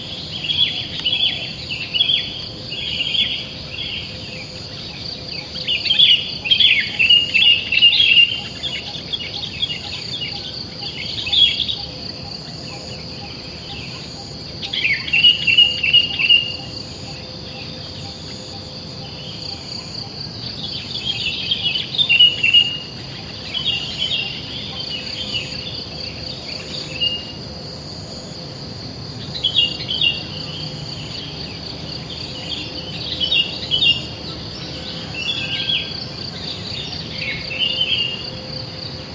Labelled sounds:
Sooty-headed Bulbul (Pycnonotus aurigaster)
- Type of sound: song
- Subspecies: aurigaster
- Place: Bogor Botanical Gardens, Bogor, West Java, Indonesia
- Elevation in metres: 280
- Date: 2015-03-30 07:30